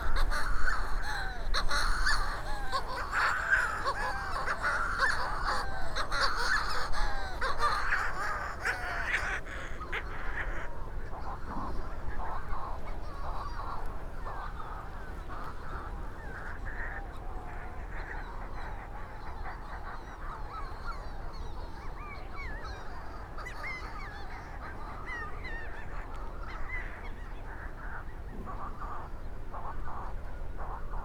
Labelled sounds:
Manx Shearwater (Puffinus puffinus)
- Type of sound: call, flight call
- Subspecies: puffinus
- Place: Marloes and St. Brides, Pembrokeshire, Wales, United Kingdom
- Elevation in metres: 20
- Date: 2016-05-17 23:34